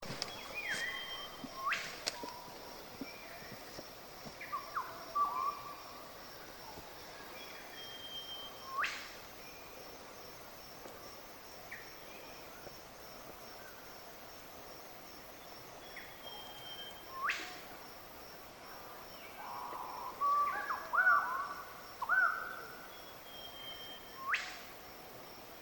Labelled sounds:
Painted Quail-thrush (Cinclosoma ajax)
- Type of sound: call
- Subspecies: goldiei
- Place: Varirata National Park, Central Province, Papua New Guinea
- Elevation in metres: 850
- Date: 2016-06-02 08:00
- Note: The usual single "whit" call and a snatch of another call right at the start